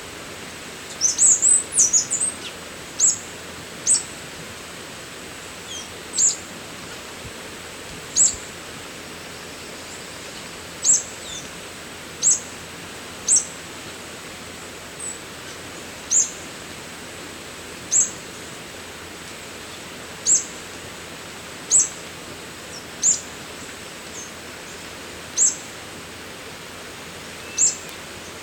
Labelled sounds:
Orange-billed Sparrow (Arremon aurantiirostris)
- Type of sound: song